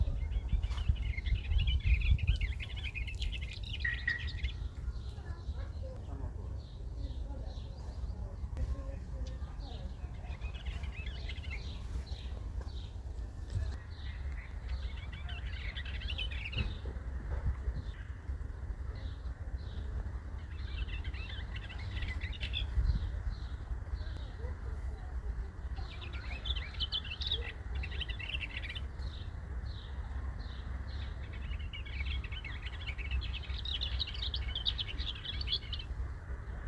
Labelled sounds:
Booted Warbler (Iduna caligata)
- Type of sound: song
- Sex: male
- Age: adult
- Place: Hel, Powiat pucki, Pomorskie, Poland
- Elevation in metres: 0
- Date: 2021-06-02 11:00